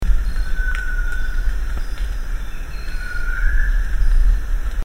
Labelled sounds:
Variegated Tinamou (Crypturellus variegatus)
- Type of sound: song
- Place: Santa Cruz Cabrália, Bahia, Brazil
- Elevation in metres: 130
- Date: 2011-10-28 06:30
- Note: FNJV 29736 - Acervo Casa da Floresta